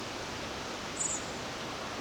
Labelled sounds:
Common Blackbird (Turdus merula)
- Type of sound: nocturnal flight call
- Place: Les Molières, Essonne, Île-de-France, France
- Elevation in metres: 170
- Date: 2019-10-23 03:30